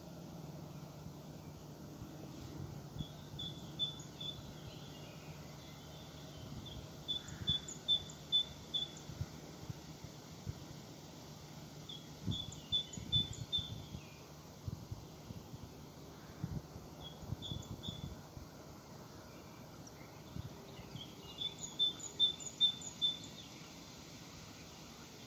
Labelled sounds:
Great Tit (Parus major)
- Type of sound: song